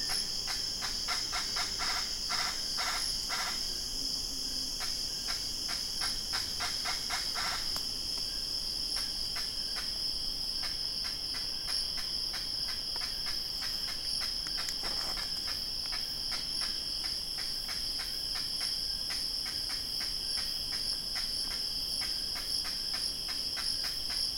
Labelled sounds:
Mount Kupe Bushshrike (Chlorophoneus kupeensis)
- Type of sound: song